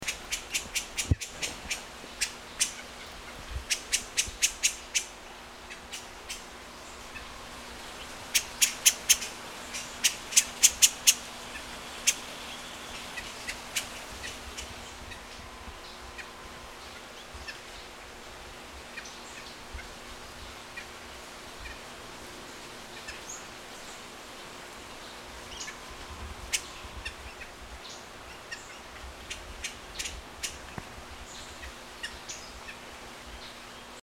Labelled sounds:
Red-crowned Ant Tanager (Habia rubica)
- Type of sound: call
- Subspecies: rubica
- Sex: female, male
- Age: adult
- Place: Miracatu, São Paulo, Brazil
- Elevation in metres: 480
- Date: 2022-07-10 08:00